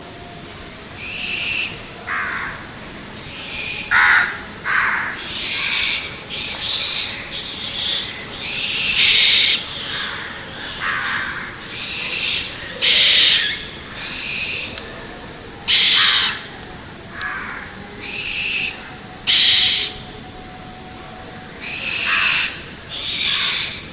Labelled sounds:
Eastern Barn Owl (Tyto javanica)
- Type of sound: call
- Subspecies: stertens
- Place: Calcutta, Tollygunge, India
- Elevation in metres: 15
- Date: 2012-01-03 5:05
- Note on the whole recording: More than one individual calling at the end of the night but just before dawn. Some crows and a very faint sound of Ajan (Muslim prayer) from a distance could not be helped